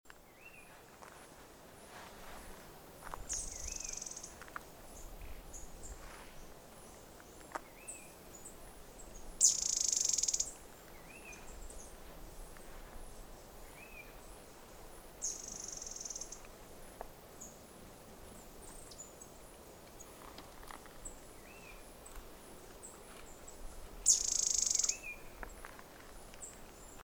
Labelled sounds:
Cinnamon Flycatcher (Pyrrhomyias cinnamomeus)
- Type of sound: song
- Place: Planada de las Diglossas, Colombia
- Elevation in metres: 2000
- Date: 2021-01-07 11:30